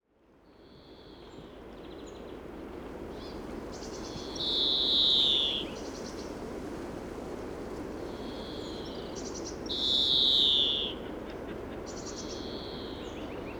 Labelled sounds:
European Greenfinch (Chloris chloris)
- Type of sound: call
- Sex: male
- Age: adult
- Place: Landsort, Nynäshamn Municipality, Stockholms län, Sweden
- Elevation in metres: 10
- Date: 2023-05-01 12:00